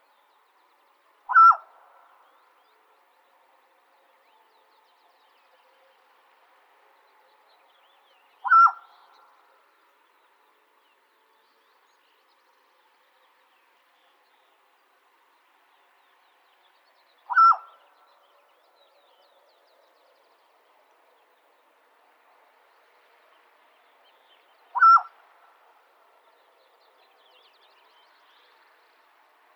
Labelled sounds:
Mountain Quail (Oreortyx pictus)
- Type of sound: song